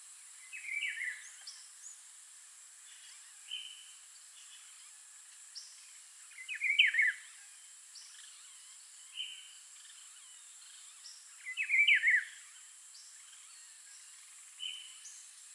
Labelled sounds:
Rufous-browed Peppershrike (Cyclarhis gujanensis)
- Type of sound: song
- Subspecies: gujanensis
- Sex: male
- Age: adult
- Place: Área Protegida y Reserva Natural Aquicuana, near Riberalta, Bolivia
- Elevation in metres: 140
- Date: 2023-10-20 10:30
- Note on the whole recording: not seen, from the canopy or subcanopy